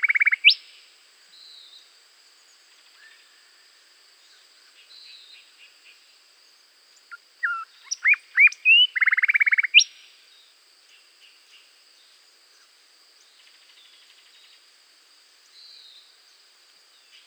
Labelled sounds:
Sinaloa Wren (Thryophilus sinaloa)
- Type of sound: song